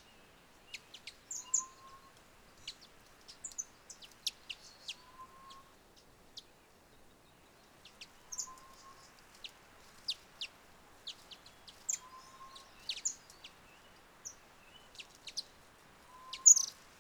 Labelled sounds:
White-throated Bushtit (Aegithalos niveogularis)
- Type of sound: call